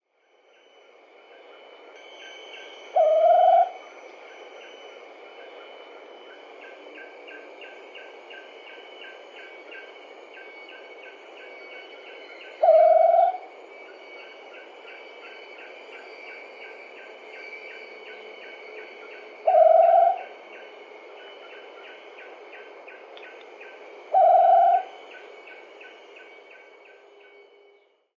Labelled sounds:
Large Frogmouth (Batrachostomus auritus)
- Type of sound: call
- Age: adult
- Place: Taman Negara (Merapoh), Pahang, Malaysia
- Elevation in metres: 180
- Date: 2018-05-06 05:30